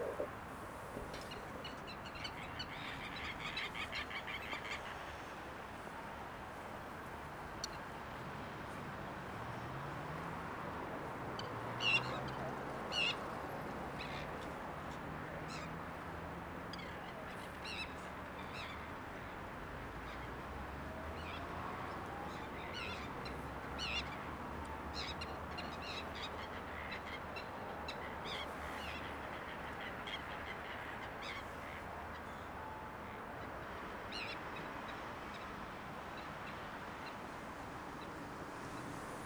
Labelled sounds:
South American Tern (Sterna hirundinacea)
- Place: Ushuaia, Ushuaia, Tierra del Fuego, Argentina
- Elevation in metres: 0
- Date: 2022-12-16 10:30